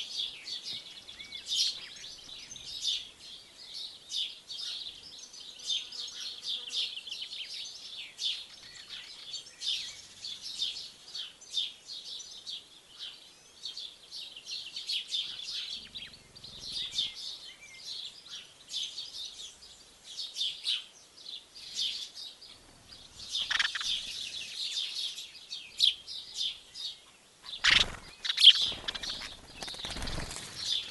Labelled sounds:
House Sparrow (Passer domesticus)